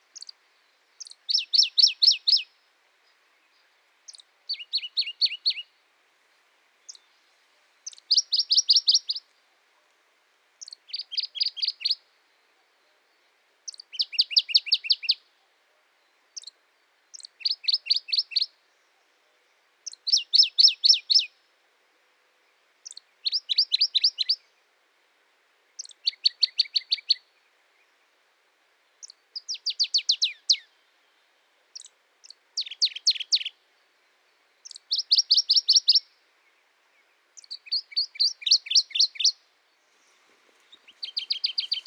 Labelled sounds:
Dusky Warbler (Phylloscopus fuscatus)
- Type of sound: song